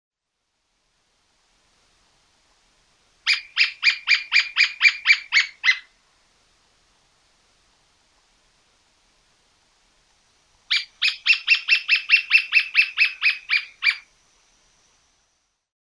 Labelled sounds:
Planalto Woodcreeper (Dendrocolaptes platyrostris)
- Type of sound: song
- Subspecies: platyrostris
- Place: Reserva El Bagual, Formosa, Argentina